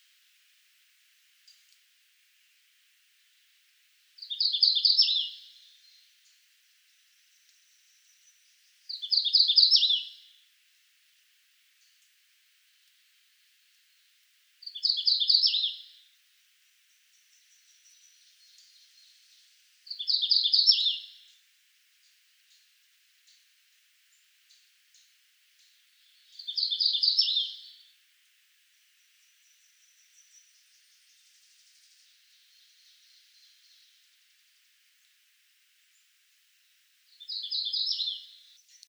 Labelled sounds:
Magnolia Warbler (Setophaga magnolia)
- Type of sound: song